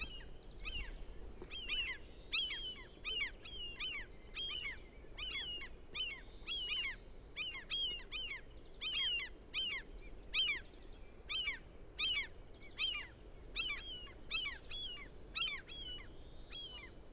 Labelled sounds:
Common Gull (Larus canus)
- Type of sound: flight call
- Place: Dervaig, Argyll and Bute, Scotland, United Kingdom
- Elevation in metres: 0
- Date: 2015-04-16 06:27
- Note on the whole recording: Mew gull flight calls ... not filtered ... parabolic